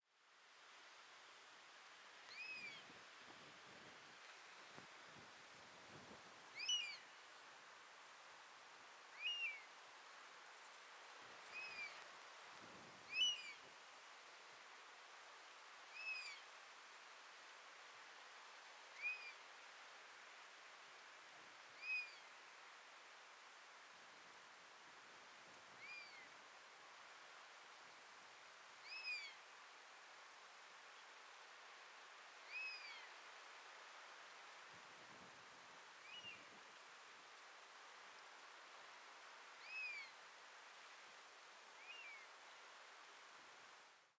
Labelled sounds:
European Honey Buzzard (Pernis apivorus)
- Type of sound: call, flight call
- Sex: female
- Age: adult
- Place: Santa Marinha (near Canedo), Ribeira de Pena, Vila Real, Portugal
- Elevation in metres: 460
- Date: 2021-07-19 16:00